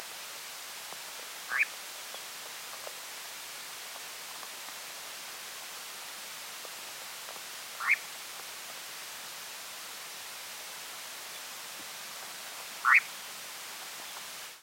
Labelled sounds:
European Nightjar (Caprimulgus europaeus)
- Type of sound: call
- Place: Rougon, Alpes-de-Haute-Provence, Provence-Alpes-Côte d'Azur, France
- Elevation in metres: 1200
- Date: 2019-07-11 02:30